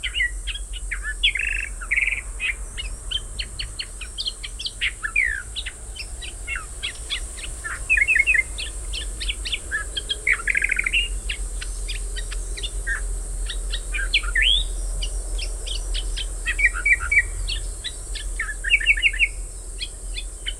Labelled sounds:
Lesser Swamp Warbler (Acrocephalus gracilirostris)
- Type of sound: song